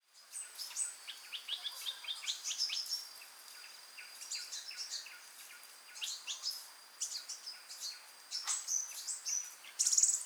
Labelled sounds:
Crimson Sunbird (Aethopyga siparaja)
- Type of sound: call, subsong
- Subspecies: siparaja
- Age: adult
- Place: MacRitchie Forest, Singapore
- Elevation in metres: 50
- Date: 2021-11-27 12:00